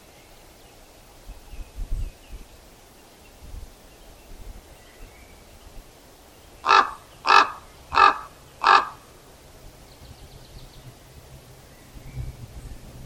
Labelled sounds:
Northern Raven (Corvus corax)
- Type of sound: call